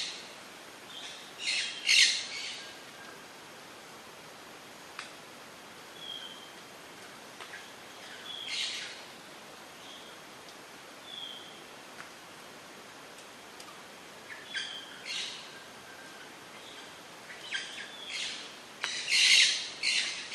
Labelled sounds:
Maroon-tailed Parakeet (Pyrrhura melanura)
- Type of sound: call